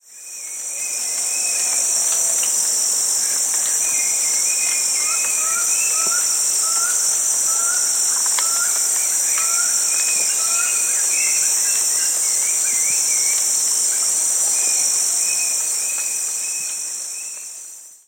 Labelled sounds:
Slaty-backed Forest Falcon (Micrastur mirandollei)
- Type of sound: call, song
- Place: Roura, Beauséjour, French Guiana
- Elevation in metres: 110
- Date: 2019-11-20 05:30